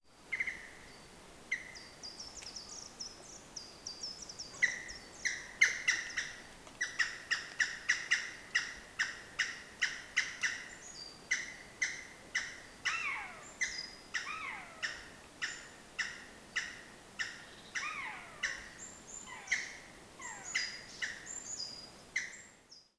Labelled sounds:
Levaillant's Woodpecker (Picus vaillantii)
- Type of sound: call
- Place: Djebel Statir, Ghardimaou, Jendouba, Tunisia
- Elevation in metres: 1000
- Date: 2015-11-13 13:20